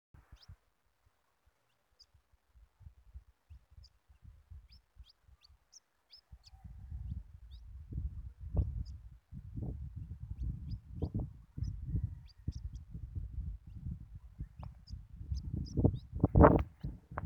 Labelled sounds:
Pin-tailed Whydah (Vidua macroura)
- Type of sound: call, song
- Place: kwakilusu, oloitoktok, Kenya
- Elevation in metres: 1400
- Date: 2019-01-25 16:41
- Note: a male on top of a small bush in cultivated cropland